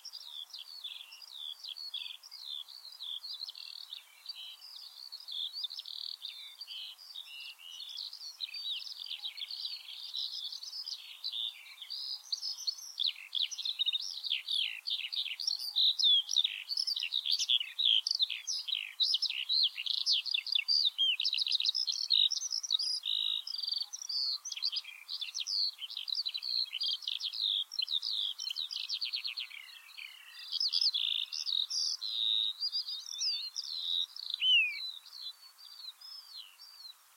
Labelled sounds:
Eurasian Skylark (Alauda arvensis)